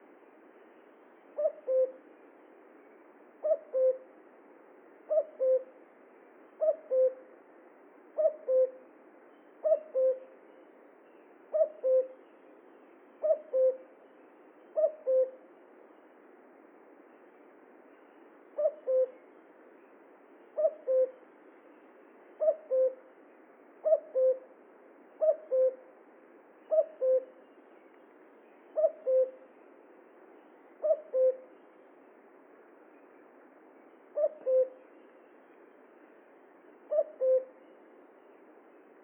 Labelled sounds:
Common Cuckoo (Cuculus canorus)
- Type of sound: song
- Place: Anché, Vienne, Nouvelle-Aquitaine, France
- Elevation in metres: 120
- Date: 2020-05-06 14:21